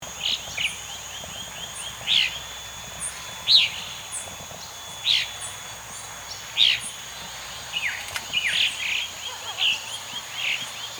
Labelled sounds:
Grey-breasted Martin (Progne chalybea)
- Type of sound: call
- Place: Cristalino Jungle Lodge, Alta Floresta, Mato Grosso, Brazil
- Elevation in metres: 260
- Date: 2018-08-09 09:30
- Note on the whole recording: About 50ft away perched in a dead tree next to a river. Late in the recording a second and third individual come in and call as well